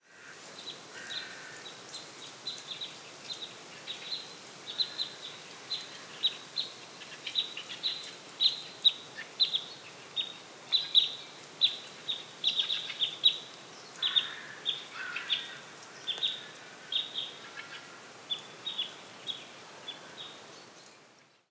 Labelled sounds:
Parrot Crossbill (Loxia pytyopsittacus)
- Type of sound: flight call
- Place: Holmögadd, Västerbottens län, Sweden
- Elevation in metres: 0
- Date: 2022-09-25 07:30